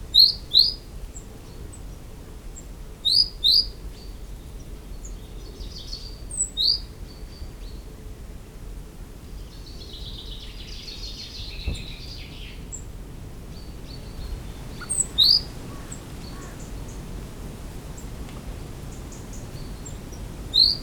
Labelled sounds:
Great Tit (Parus major)
- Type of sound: call